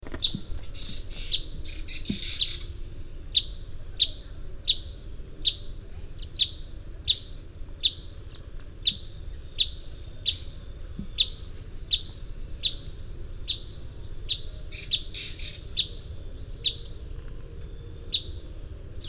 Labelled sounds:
Rufescent Prinia (Prinia rufescens)
- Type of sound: call
- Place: Cát Tiên National Park, Tân Phú, Dong Nai, Vietnam
- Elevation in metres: 140
- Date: 2017-02-03 15:26